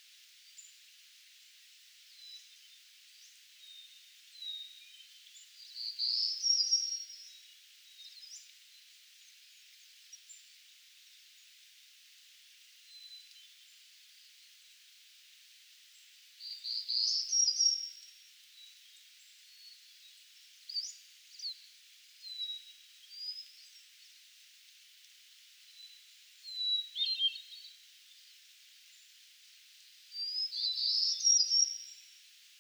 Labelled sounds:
Townsend's Warbler (Setophaga townsendi)
- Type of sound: song